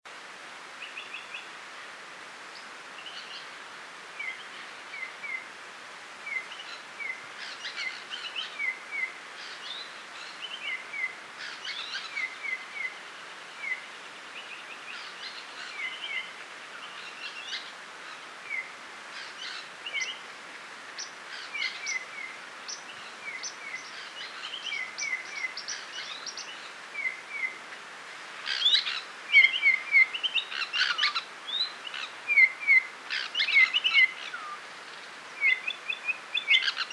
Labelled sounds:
Piratic Flycatcher (Legatus leucophaius)
- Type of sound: call, song
- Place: Rio Araguaia, Santa Maria das Barreiras, Pará, Brazil
- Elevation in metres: 150
- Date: 2000-01-29 11:41
- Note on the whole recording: DCB 309-7b, screams of aggressiveness emitted by the two individuals of the couple while investing against another species to occupy their nest